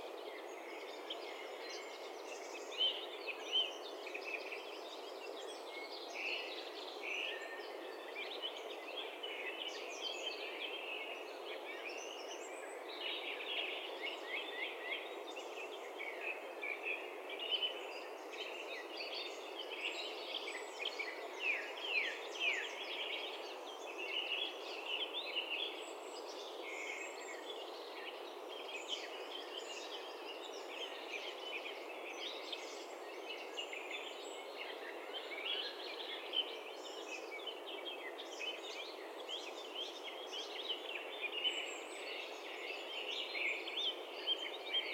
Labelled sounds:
Song Thrush (Turdus philomelos)
- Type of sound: song